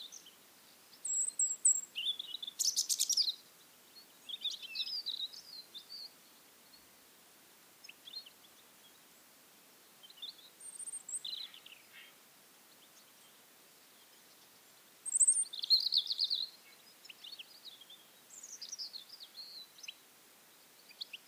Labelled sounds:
European Robin (Erithacus rubecula)